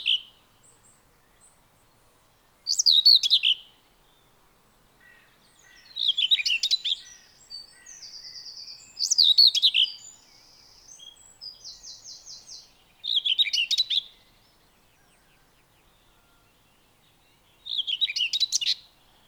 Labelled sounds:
Common Whitethroat (Curruca communis)